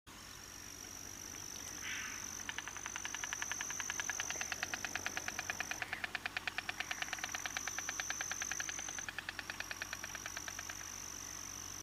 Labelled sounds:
White Stork (Ciconia ciconia)
- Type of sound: call, bill claping
- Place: brazo del este, sevilla, andalucía, Spain
- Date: 2016-03-29